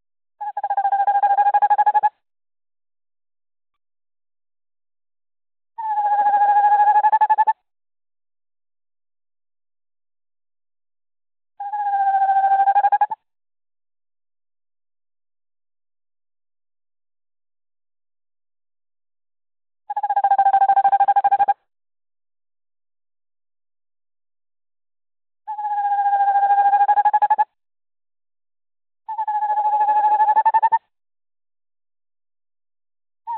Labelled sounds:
Tawny Owl (Strix aluco)
- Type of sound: call